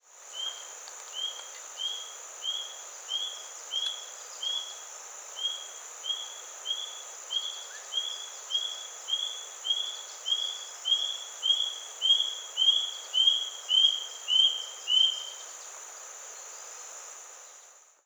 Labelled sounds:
Moluccan Cuckoo (Cacomantis aeruginosus)
- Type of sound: song
- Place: Wamlana Logging Road, Buru, Indonesia
- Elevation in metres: 950
- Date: 2017-05-26 09:30